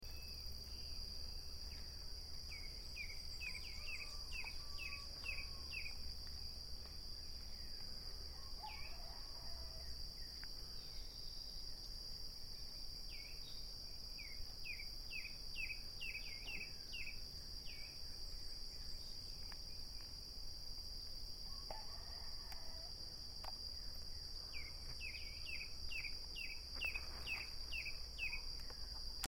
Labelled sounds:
Stripe-chested Antwren (Myrmotherula longicauda)
- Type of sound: song
- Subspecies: soderstromi
- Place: Wildsumaco, 5km NW Guagua Sumaco, Napo, Ecuador
- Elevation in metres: 1300
- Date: 2009-04-19 10:00